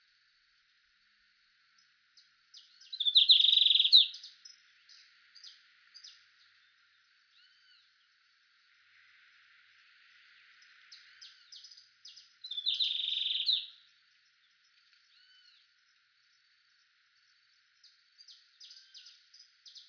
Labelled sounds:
Lined Seedeater (Sporophila lineola)
- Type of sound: call
- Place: San Salvador de Jujuy, Doctor Manuel Belgrano, Jujuy, Argentina
- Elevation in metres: 1300
- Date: 2017-02-14 16:30